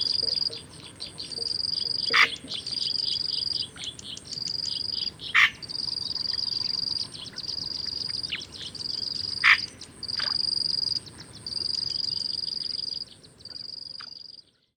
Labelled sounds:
Oriental Reed Warbler (Acrocephalus orientalis)
- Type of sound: call